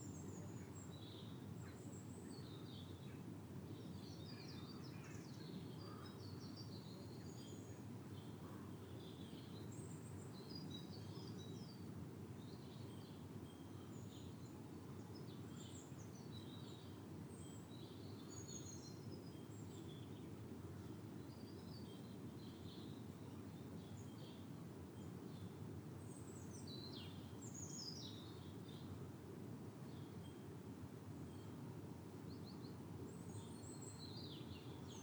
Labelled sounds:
Eurasian Blue Tit (Cyanistes caeruleus)
- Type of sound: call